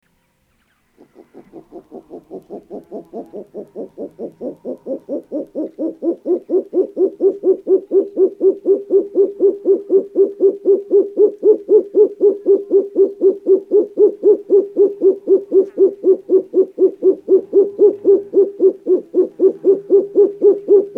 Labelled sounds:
Speckled Pigeon (Columba guinea)
- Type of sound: song
- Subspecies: guinea
- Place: Bilen Lodge, Ethiopia
- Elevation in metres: 800
- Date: 2014-12-22 17:20
- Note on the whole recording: song from a bird perched on the metal roof of a small shack, surrounded by disturbed, open savannah-like habitat, in response to playback